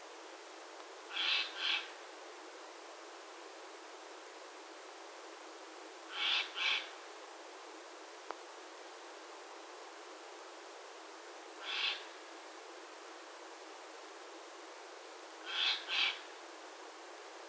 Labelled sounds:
Eurasian Jay (Garrulus glandarius)
- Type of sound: call